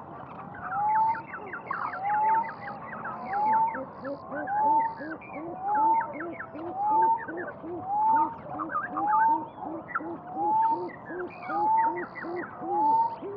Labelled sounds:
Red-chested Flufftail (Sarothrura rufa)